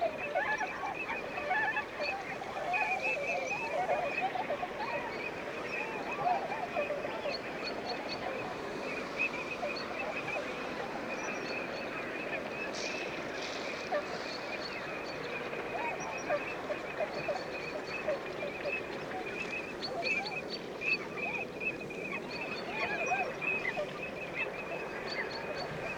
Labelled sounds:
Tundra Swan (Cygnus columbianus)